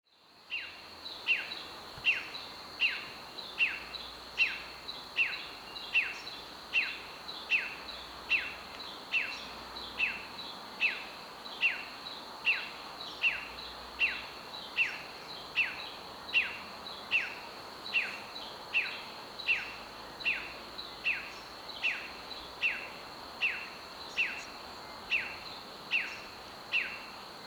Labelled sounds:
Northern Puffback (Dryoscopus gambensis)
- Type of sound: call
- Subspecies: malzacii
- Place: Kericho Tea Estates, Kenya
- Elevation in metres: 2000
- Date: 2020-03-10 11:00